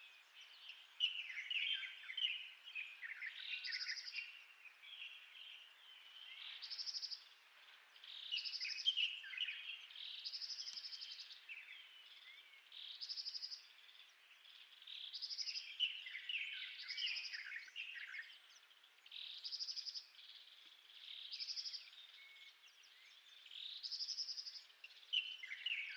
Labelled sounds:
Vinous-throated Parrotbill (Sinosuthora webbiana)
- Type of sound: call